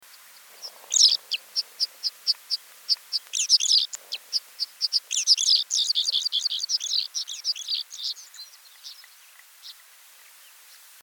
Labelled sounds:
Blyth's Pipit (Anthus godlewskii)
- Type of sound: song
- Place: Barig, rocky slopes, Nariinteel, Övörkhangai, Mongolia
- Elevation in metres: 2700
- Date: 2017-05-31 10:24